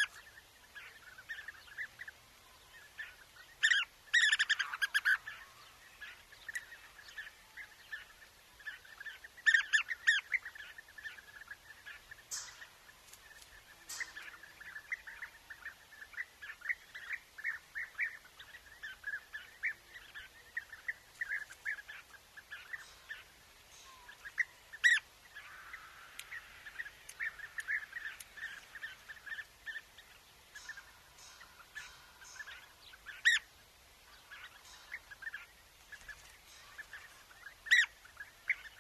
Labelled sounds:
European Bee-eater (Merops apiaster)